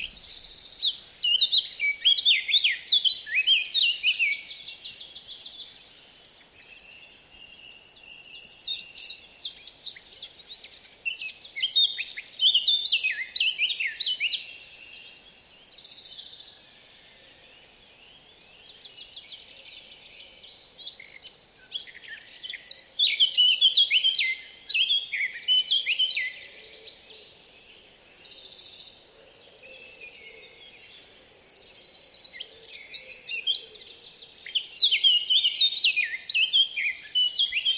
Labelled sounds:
Eurasian Blackcap (Sylvia atricapilla)
- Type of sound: song
- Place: Vouillé, Vienne, Nouvelle-Aquitaine, France
- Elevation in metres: 140
- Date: 2017-04-08 07:30